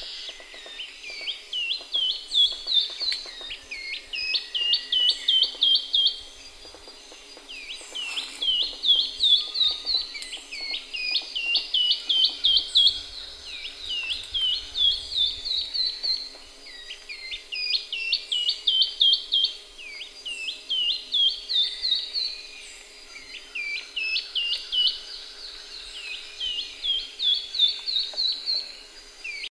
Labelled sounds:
Long-winged Antwren (Myrmotherula longipennis)